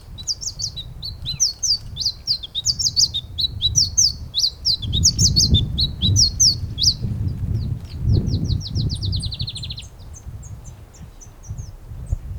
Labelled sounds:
Golden-fronted Whitestart (Myioborus ornatus)
- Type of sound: song
- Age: adult
- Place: Rincón del oso reserve, vereda Pantano de Arce, Subachoque, Cundinamarca, Colombia
- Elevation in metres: 3200
- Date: 2019-05-04 11:03